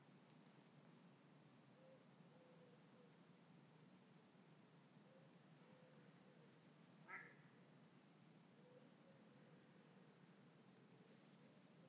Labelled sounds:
European Robin (Erithacus rubecula)
- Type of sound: call
- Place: Oder-Spree (near Storkow (Mark)), Brandenburg, Germany
- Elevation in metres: 40
- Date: 2021-08-06 05:42